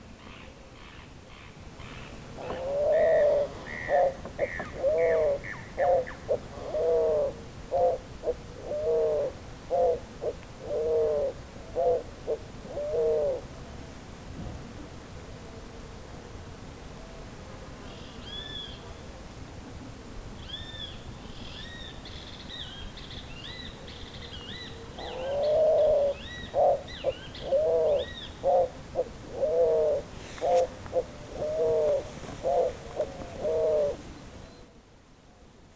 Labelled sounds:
Spot-winged Pigeon (Patagioenas maculosa)
- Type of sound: song
- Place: Mina Clavero, Córdoba, Argentina
- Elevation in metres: 1000
- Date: 2021-10-09 16:30
- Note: Ecorregion del Chaco Serrano en Quebrada la Gloria